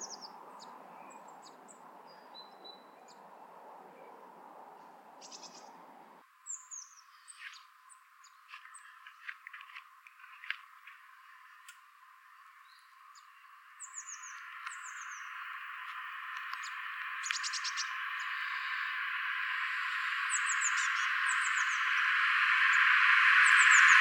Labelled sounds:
Eurasian Blue Tit (Cyanistes caeruleus)
- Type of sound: call